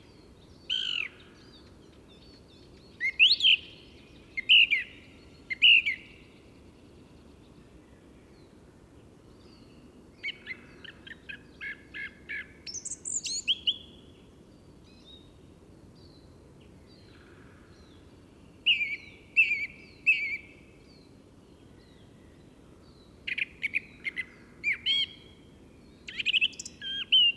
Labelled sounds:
Song Thrush (Turdus philomelos)
- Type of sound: song